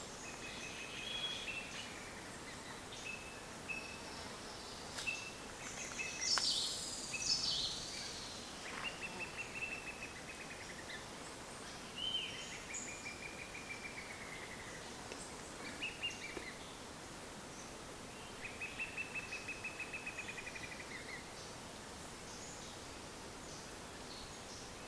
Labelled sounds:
Dusky Antbird (Cercomacroides tyrannina)
- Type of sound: song
- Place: Tikal, Peten, Guatemala
- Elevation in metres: 300
- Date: 2016-12-18 13:30